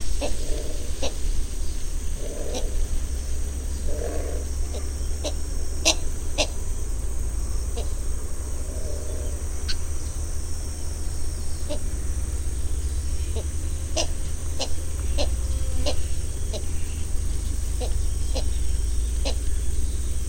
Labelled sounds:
Bare-throated Tiger Heron (Tigrisoma mexicanum)
- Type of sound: call
- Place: Ejido Tlacoteno, Minatitlan, Mexico
- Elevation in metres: 30
- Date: 2014-04-16 17:30
- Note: two bird one singing and this one making these Heron calls. Never heard before, I was thinking that a Boat-billed Heron was around, but I have seen the bird calling, so Id 100 % sure